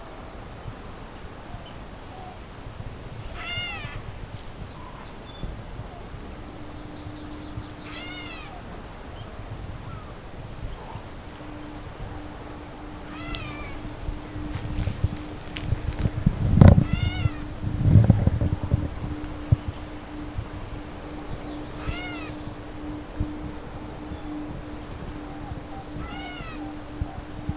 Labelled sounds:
Grey Catbird (Dumetella carolinensis)
- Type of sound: call